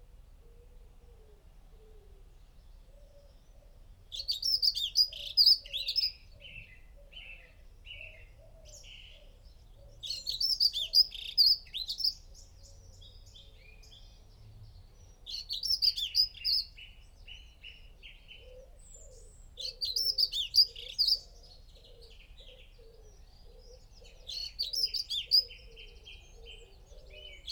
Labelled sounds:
Dunnock (Prunella modularis)
- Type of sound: song